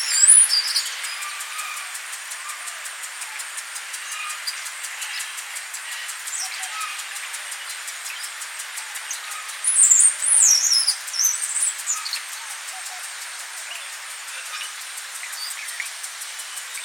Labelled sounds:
Bronzed Cowbird (Molothrus aeneus)